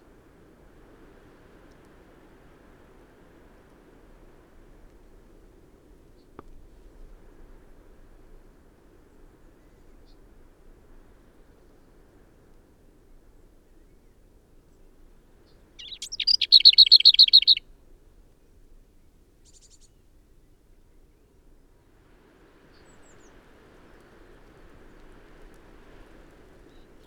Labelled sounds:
Lesser Whitethroat (Curruca curruca)
- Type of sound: song